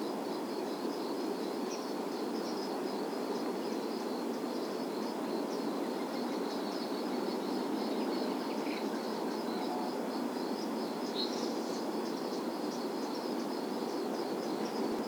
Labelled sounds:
American Kestrel (Falco sparverius)